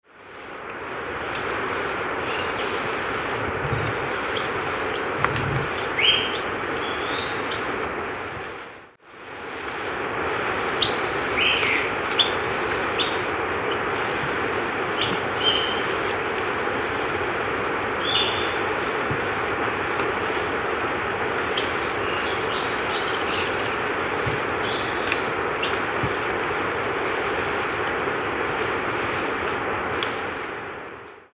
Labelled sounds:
Montane Foliage-gleaner (Anabacerthia striaticollis)
- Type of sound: call
- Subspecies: montana
- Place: Loja: Cajanuma, Ecuador
- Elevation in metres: 2600
- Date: 1997-05-23 10:20